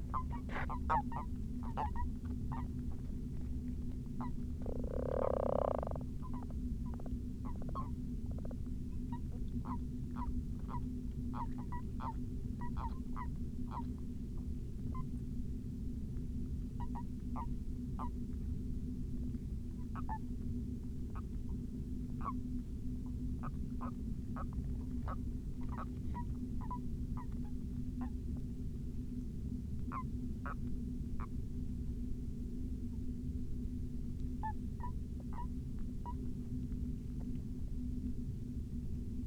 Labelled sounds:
Common Toad (Bufo bufo)
- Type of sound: advertisement call